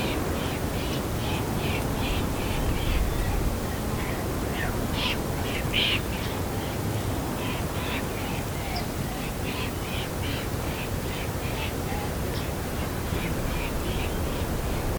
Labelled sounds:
Mountain Caracara (Phalcoboenus megalopterus)
- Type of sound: begging call